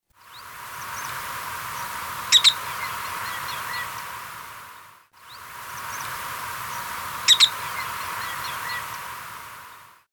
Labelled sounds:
Ecuadorian Rail (Rallus aequatorialis)
- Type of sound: call
- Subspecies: aequatorialis
- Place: Cotopaxi: Hacienda Yanahurco, Ecuador
- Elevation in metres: 3600